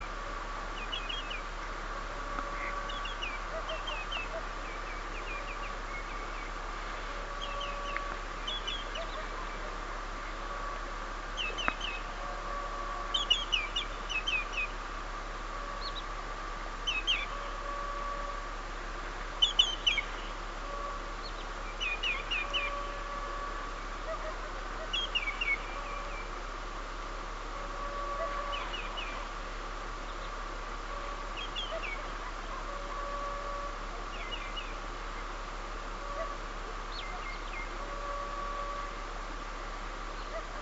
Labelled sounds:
Common Greenshank (Tringa nebularia)
- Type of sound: flight call
- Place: Alatyr, Russian Federation
- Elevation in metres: 120
- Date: 2012-08-17